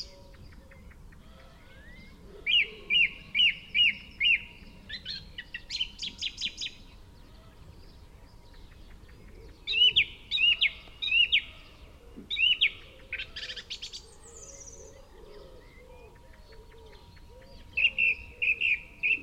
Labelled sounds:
Song Thrush (Turdus philomelos)
- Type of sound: song